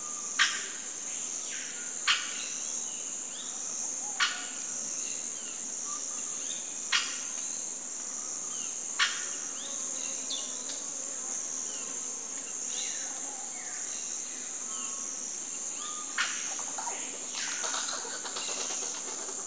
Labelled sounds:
Crested Oropendola (Psarocolius decumanus)